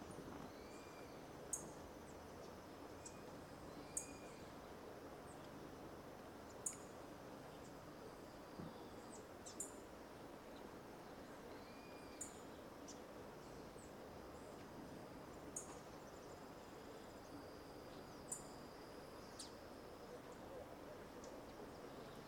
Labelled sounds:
Guayaquil Woodpecker (Campephilus gayaquilensis)
- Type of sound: drumming